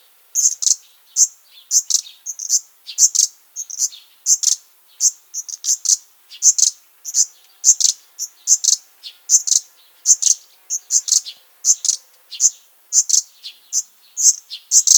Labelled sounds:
Black Redstart (Phoenicurus ochruros)